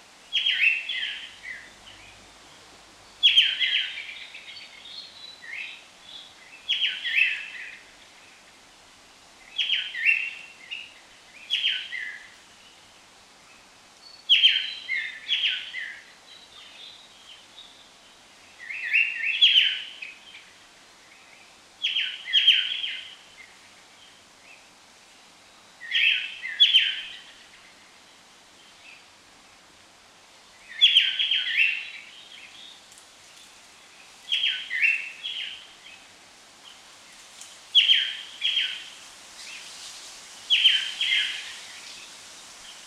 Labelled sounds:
Yellow-tinted Honeyeater (Ptilotula flavescens)
- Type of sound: dawn song